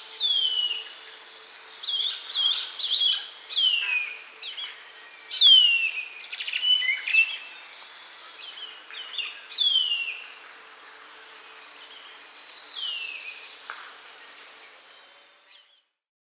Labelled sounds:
Shining Bronze Cuckoo (Chrysococcyx lucidus)
- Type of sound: call